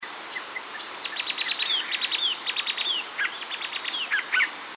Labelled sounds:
Grey Elaenia (Myiopagis caniceps)
- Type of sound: song
- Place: Chapada Diamantina. Bonito, Brazil
- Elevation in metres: 1000
- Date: 1999-05-06 06:00